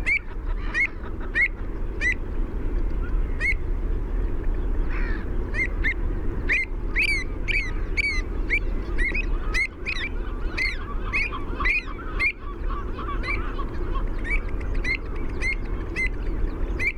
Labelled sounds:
Pied Avocet (Recurvirostra avosetta)
- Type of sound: call